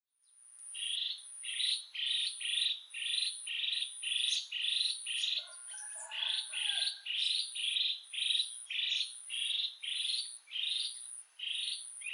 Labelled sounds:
Buff-breasted Babbler (Pellorneum tickelli)
- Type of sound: alarm call
- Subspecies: fulvum
- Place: Nam Ngan forest west, Luang Namtha, Laos
- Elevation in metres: 750
- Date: 2022-09-04 07:15